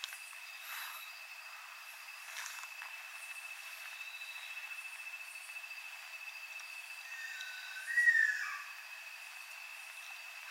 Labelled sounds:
Brown Fish Owl (Ketupa zeylonensis)
- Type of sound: song